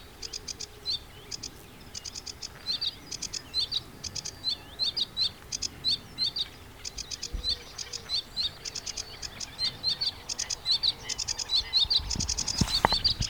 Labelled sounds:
Sedge Warbler (Acrocephalus schoenobaenus)
- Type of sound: song